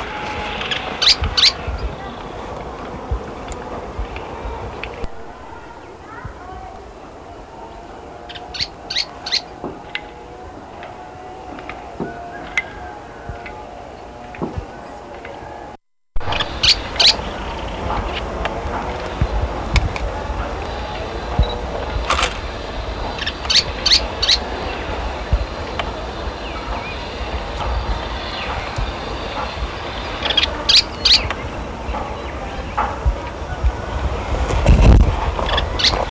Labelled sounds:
Russet-bellied Spinetail (Synallaxis zimmeri)
- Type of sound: song? foraging calls?
- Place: Sinsicap, La Libertad, Peru
- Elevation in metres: 2285
- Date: 2008-07-19 08:30